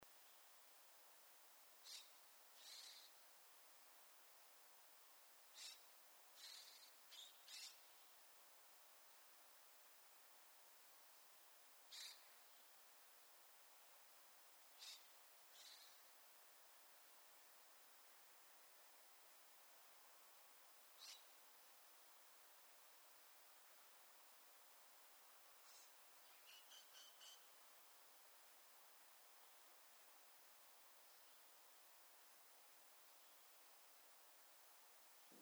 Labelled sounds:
Blossom-headed Parakeet (Psittacula roseata)
- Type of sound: song
- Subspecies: juneae
- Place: near Saw (on road to Chauk), Myanmar
- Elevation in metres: 500
- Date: 2014-12-08 09:13